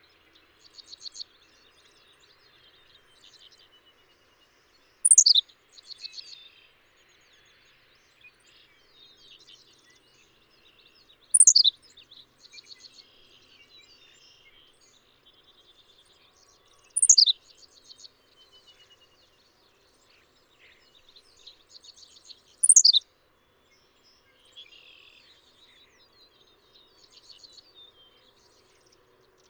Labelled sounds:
Henslow's Sparrow (Centronyx henslowii)
- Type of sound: song